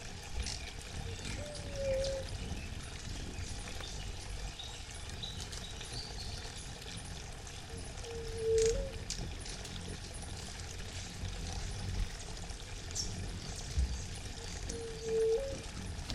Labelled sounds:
White-tipped Dove (Leptotila verreauxi)
- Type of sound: song